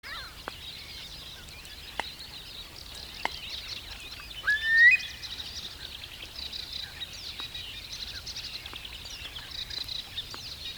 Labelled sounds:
Eurasian Curlew (Numenius arquata)
- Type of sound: call
- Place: Priyutnoye, Priyutnenskiy rayon, Respublika Kalmykiya, Russian Federation
- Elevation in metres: 20
- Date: 2017-04-14 07:30